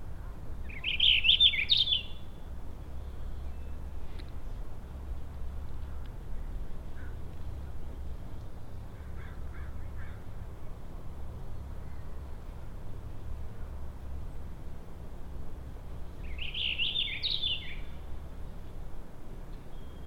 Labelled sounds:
Purple Finch (Haemorhous purpureus)
- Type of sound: song